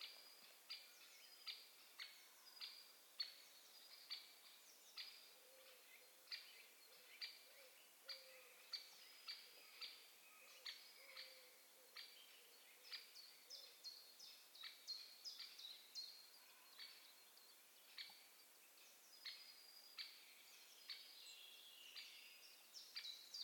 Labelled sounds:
Great Spotted Woodpecker (Dendrocopos major)
- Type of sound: call
- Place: La Porte-du-Der, Haute-Marne, Grand Est, France
- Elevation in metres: 170
- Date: 2021-04-18 10:37
- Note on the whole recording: Filtre passe-haut. Forêt, spécimen en hauteur. Temps nuageux